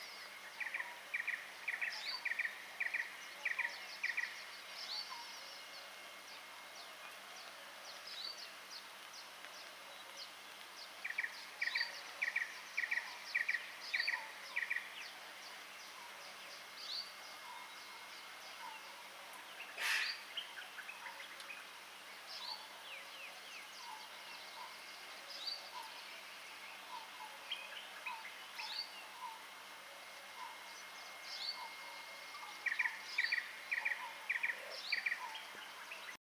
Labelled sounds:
Blue-eared Barbet (Psilopogon duvaucelii)
- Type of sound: call